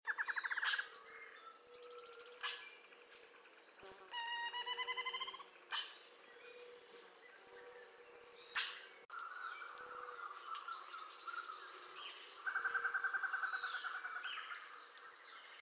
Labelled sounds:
White-wedged Piculet (Picumnus albosquamatus)
- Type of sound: song
- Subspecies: albosquamatus
- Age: adult
- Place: RN Chuchini, Beni Department, Bolivia
- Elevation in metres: 150
- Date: 2021-11-10 06:35
- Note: not seen; interval shortened at 0:09